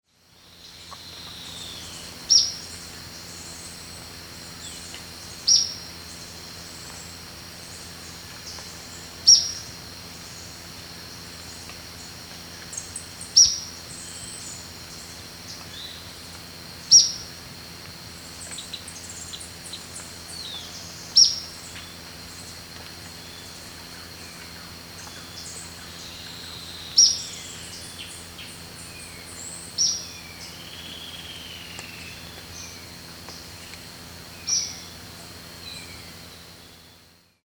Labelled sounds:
Ornate Flycatcher (Myiotriccus ornatus)
- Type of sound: call
- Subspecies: phoenicurus
- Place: Napo: 3 km NW Guagua Sumaco, Ecuador
- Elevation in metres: 1260
- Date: 2002-02-18 08:20